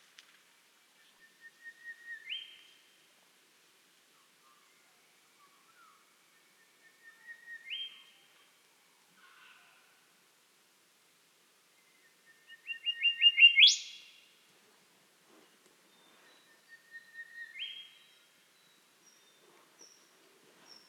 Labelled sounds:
Western Whistler (Pachycephala fuliginosa)
- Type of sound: song